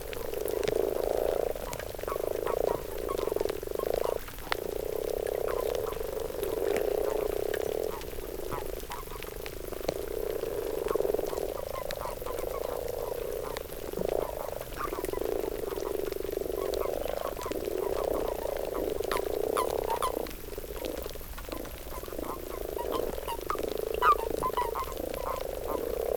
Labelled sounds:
Common Frog (Rana temporaria)
- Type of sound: advertisement call